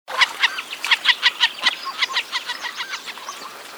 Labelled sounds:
Madagascar Snipe (Gallinago macrodactyla)
- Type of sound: flight call
- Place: Anjozorobe, Mananara Lodge, Madagascar
- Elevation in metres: 1300
- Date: 2012-11-16